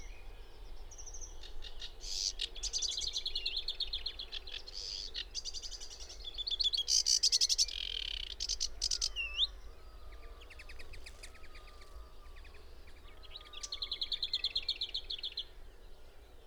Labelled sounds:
Sedge Warbler (Acrocephalus schoenobaenus)
- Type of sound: song
- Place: Ryedale District (near Helperthorpe), North Yorkshire, England, United Kingdom
- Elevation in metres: 80
- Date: 2023-05-11 06:03